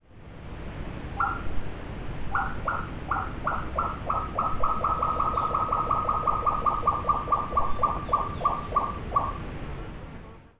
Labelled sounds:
Moustached Turca (Pteroptochos megapodius)
- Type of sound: song
- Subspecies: megapodius
- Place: PN La Campana, Chile
- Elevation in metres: 500
- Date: 2018-09-30 11:00